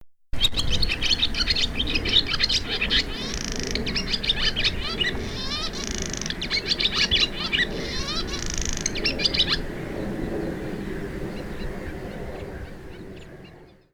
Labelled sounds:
Barn Swallow (Hirundo rustica)
- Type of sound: song
- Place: Minsmere RSPB, Suffolk, United Kingdom
- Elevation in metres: 0
- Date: 2017-05-18 08:30